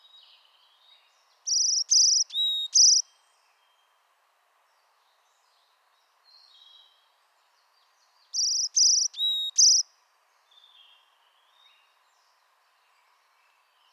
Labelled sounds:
Varied Tit (Sittiparus varius)
- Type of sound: song
- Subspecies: varius
- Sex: male
- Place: Chitose, Hokkaido, Japan
- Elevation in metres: 40
- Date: 2011-06-11 07:30
- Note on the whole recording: Deciduous broadleaf secondary woodland, light to moderate understorey. Normalised, 8dB NR, 24dB HP 1kHz. Second bird present